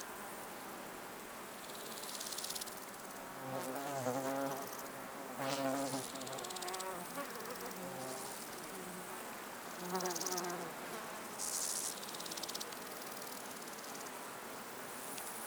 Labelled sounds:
Iberian Field Grasshopper (Chorthippus jacobsi)
- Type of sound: calling song